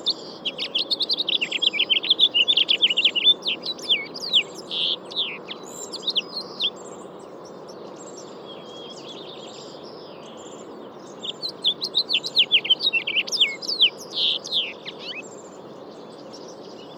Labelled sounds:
House Finch (Haemorhous mexicanus)